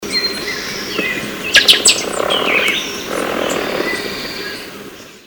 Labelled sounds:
Black-fronted Piping Guan (Pipile jacutinga)
- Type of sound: Wing sounds while displaying
- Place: Intervales State Park. Carmo road, Brazil
- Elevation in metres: 800
- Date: 2003-10-08 06:44
- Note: Montane forest. Sound of display flight